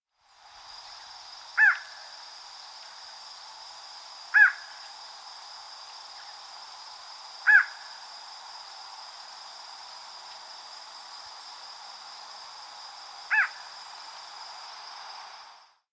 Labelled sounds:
Lined Antshrike (Thamnophilus tenuepunctatus)